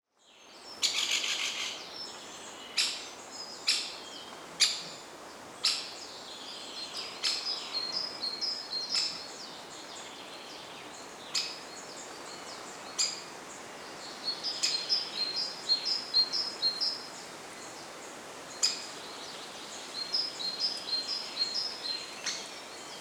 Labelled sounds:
Great Spotted Woodpecker (Dendrocopos major)
- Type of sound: call
- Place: Krainya Martynka, Irshavs'kyi district, Zakarpattia Oblast, Ukraine
- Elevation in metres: 600
- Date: 2023-05-01 08:45